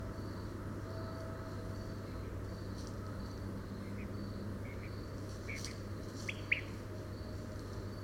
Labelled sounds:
Common Quail (Coturnix coturnix)
- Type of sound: nocturnal flight call
- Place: Saint-Junien, Haute-Vienne, Nouvelle-Aquitaine, France
- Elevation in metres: 220
- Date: 2022-07-09 04:22